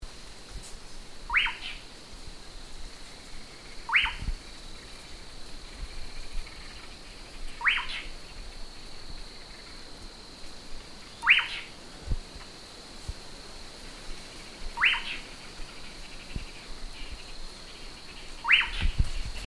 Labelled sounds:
Yellow-breasted Boubou (Laniarius atroflavus)
- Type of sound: call
- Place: Woteva Forest, Cameroon
- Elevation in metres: 1750
- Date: 2018-02-17 10:00
- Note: Calling from the understorey of montane forest edge